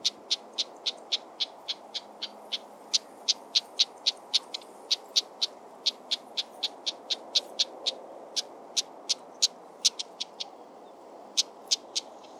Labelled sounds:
Red-backed Shrike (Lanius collurio)
- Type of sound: alarm call
- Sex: male
- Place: Ekmans, Umeå, Västerbottens län, Sweden
- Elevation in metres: 10
- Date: 2017-07-17 17:30